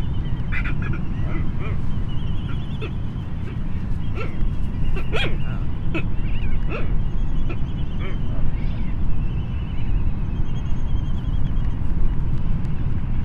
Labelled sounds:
Red-tailed Tropicbird (Phaethon rubricauda)
- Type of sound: call